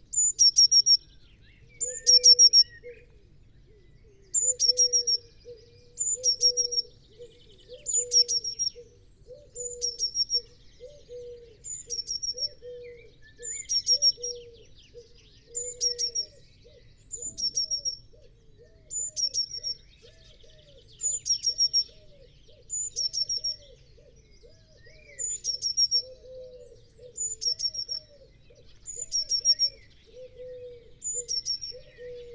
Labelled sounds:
Eurasian Blue Tit (Cyanistes caeruleus)